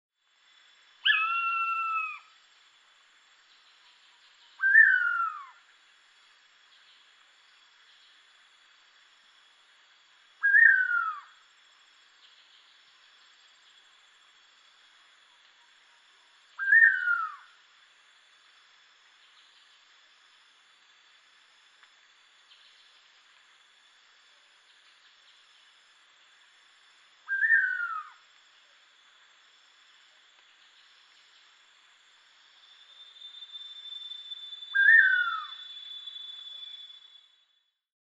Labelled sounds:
Blue-headed Pitta (Hydrornis baudii)